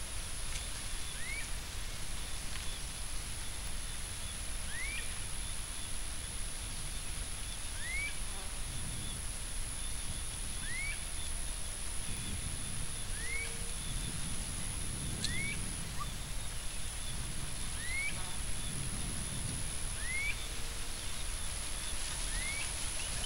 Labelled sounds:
Montezuma Oropendola (Psarocolius montezuma)
- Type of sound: song